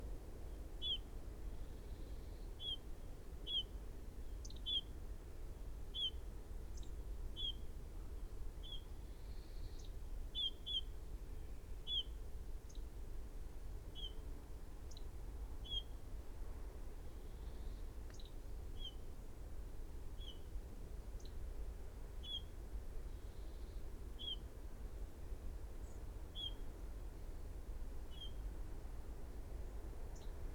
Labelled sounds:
Eurasian Bullfinch (Pyrrhula pyrrhula)
- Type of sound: call
- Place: Ryedale District (near West Lutton), North Yorkshire, England, United Kingdom
- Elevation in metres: 100
- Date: 2015-12-29 09:25